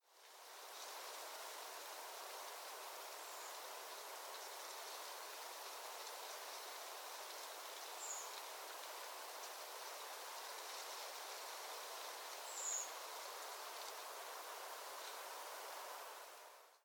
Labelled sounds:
Redwing (Turdus iliacus)
- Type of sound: flight call
- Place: Hällögern; Västerbotten, Sweden
- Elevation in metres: 30
- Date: 2019-09-30 00:30
- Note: Redwing migrating at night in the rain